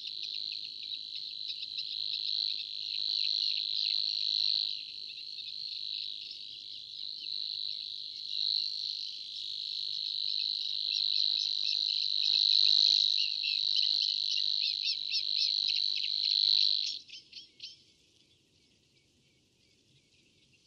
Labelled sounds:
Savi's Warbler (Locustella luscinioides)
- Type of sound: song